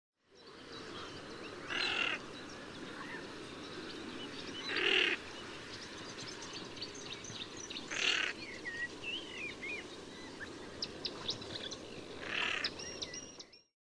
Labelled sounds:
Common Pochard (Aythya ferina)
- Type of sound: call
- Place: Réserve Naturelle Du Haut Geer (near Geer), Liège, Wallonie, Belgium
- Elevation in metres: 130
- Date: 2019-06-01 08:00